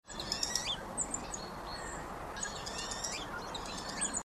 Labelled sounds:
Common Starling (Sturnus vulgaris)
- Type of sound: strange sound
- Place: Handschuhsheimer Feld, (near Heidelberg), Baden-Württemberg, Germany
- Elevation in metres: 110
- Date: 2019-02-19 16:48
- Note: I could not detect the source of this sound, however it came from a tree where there were several starlings